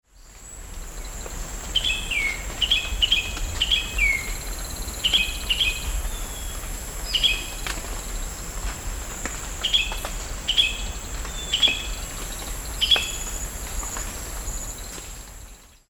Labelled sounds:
Stripe-throated Wren (Cantorchilus leucopogon)
- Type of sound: call
- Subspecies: leucopogon
- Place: Esmeraldas: Playa de Oro, village and vicinity, Río Santiago, Ecuador
- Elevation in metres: 250
- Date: 1997-09-15